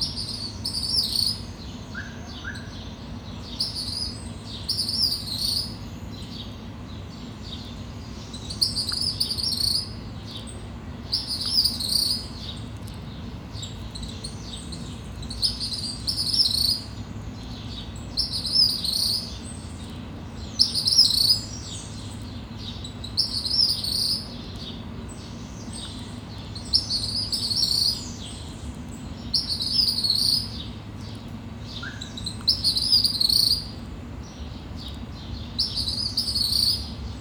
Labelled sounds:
Grey Kingbird (Tyrannus dominicensis)